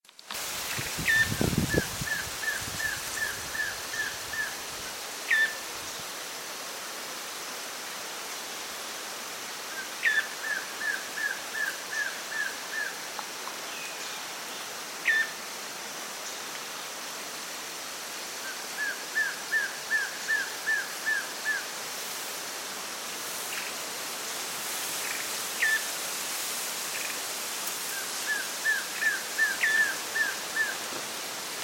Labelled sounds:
White-bearded Antshrike (Biatas nigropectus)
- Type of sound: song
- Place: Parque Provincial Cruce Caballero, San Pedro, Misiones, Argentina
- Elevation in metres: 650
- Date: 2014-04-14 11:30